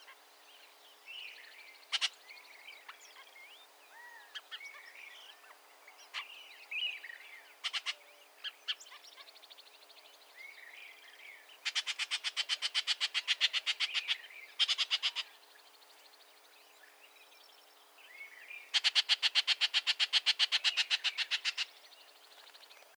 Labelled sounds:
Bullock's Oriole (Icterus bullockii)